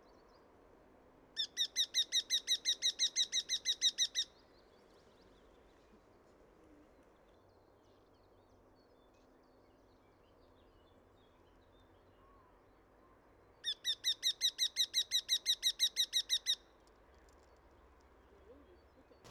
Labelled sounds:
Eurasian Wryneck (Jynx torquilla)
- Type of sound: song